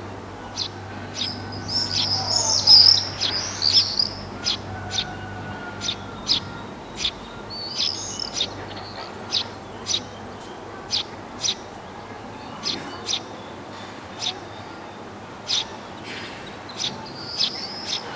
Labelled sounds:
Common Swift (Apus apus)
- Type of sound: flight call